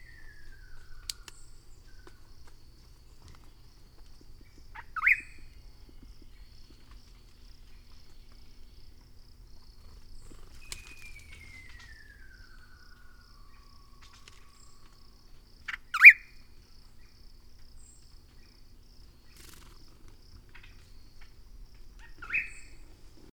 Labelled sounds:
Long-billed Wren (Cantorchilus longirostris)